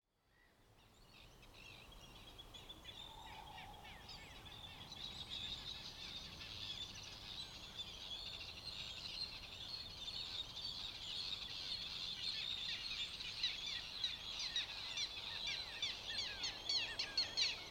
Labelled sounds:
Little Gull (Hydrocoloeus minutus)
- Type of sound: call, flight call
- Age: adult
- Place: Robertsfors Ö, Robertsfors Municipality, Västerbottens län, Sweden
- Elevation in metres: 0
- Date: 2022-07-10 21:00